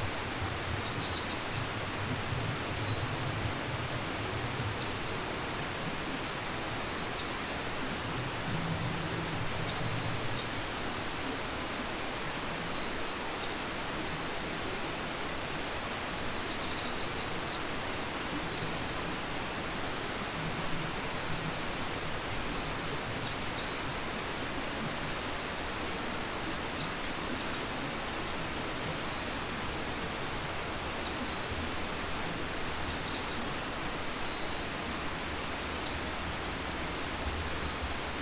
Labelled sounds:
Tablas Fantail (Rhipidura sauli)
- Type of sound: masl call